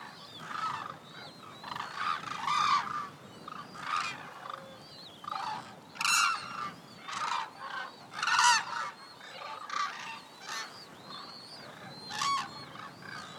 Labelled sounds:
Hooded Crane (Grus monacha)
- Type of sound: call